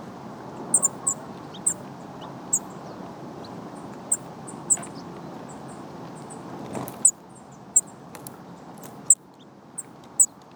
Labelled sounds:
Black-faced Bunting (Emberiza spodocephala)
- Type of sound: nocturnal flight call
- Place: 浙江省海盐县秦山海滨, China
- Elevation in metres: 1
- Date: 2024-01-05 07:00